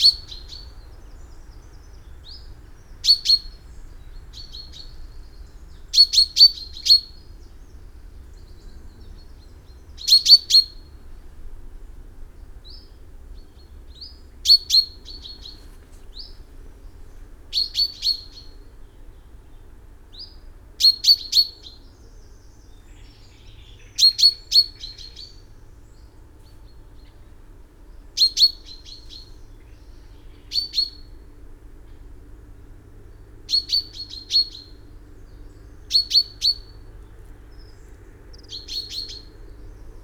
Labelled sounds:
Common Chaffinch (Fringilla coelebs)
- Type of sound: call